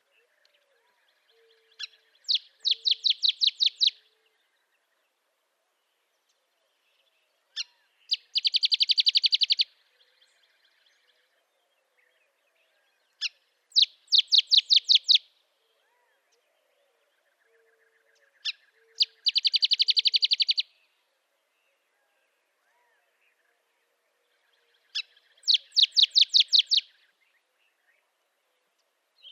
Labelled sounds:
Canyon Towhee (Melozone fusca)